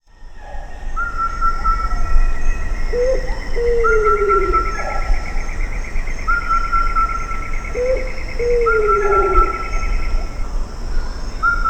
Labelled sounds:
Bornean Ground Cuckoo (Carpococcyx radiceus)
- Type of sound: song
- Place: Danum Valley, Sabah, Borneo, Malaysia
- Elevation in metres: 360
- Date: 2013-04-01 07:30